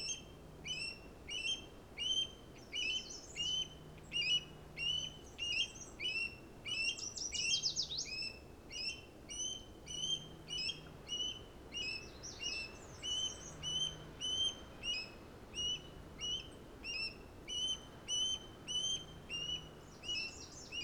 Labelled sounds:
Western Osprey (Pandion haliaetus)
- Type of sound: call